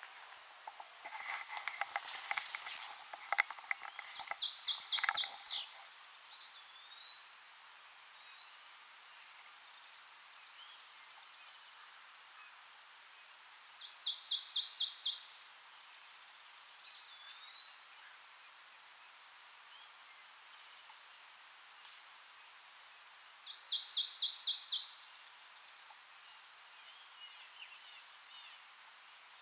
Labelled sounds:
Indigo Bunting (Passerina cyanea)
- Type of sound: song